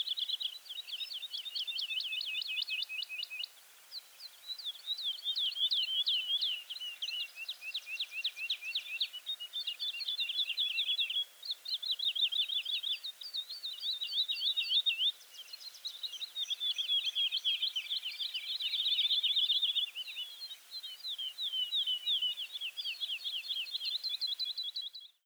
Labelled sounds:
Woodlark (Lullula arborea)
- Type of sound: song